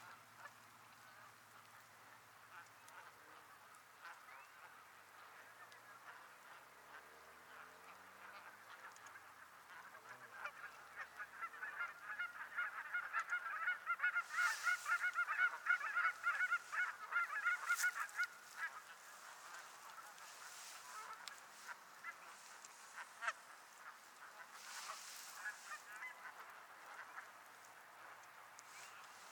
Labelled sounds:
Cackling Goose (Branta hutchinsii)